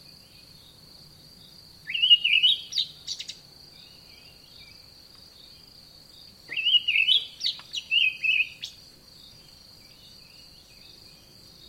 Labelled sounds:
Olive Thrush (Turdus olivaceus)
- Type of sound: song
- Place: Grahamstown, Western District, Eastern Cape, South Africa
- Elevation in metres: 600
- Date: 2016-02-25 05:00